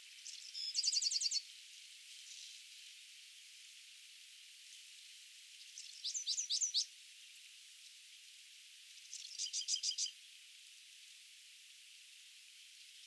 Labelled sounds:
Grass Wren (Cistothorus platensis)
- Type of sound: song